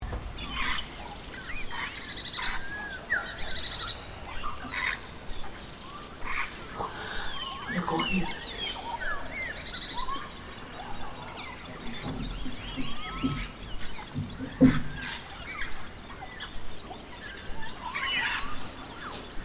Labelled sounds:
Grey Parrot (Psittacus erithacus)
- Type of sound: song
- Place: Lobeke National Park, Gran Savanna, platform, Cameroon
- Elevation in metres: 400
- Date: 2019-03-14 16:30
- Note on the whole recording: Probably? same group as XC492336